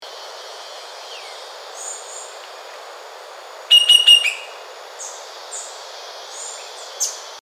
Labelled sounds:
Cinnamon Woodpecker (Celeus loricatus)
- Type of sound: song
- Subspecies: loricatus
- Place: Trail to the Rio Mira 4 km. west of Alto Tambo, Esmeraldas, Ecuador
- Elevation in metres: 450
- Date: 2008-01-20 11:20